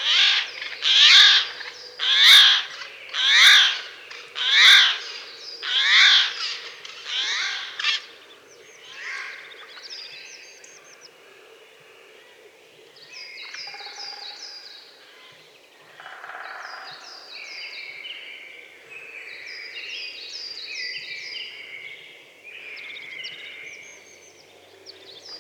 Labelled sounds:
Eurasian Jay (Garrulus glandarius)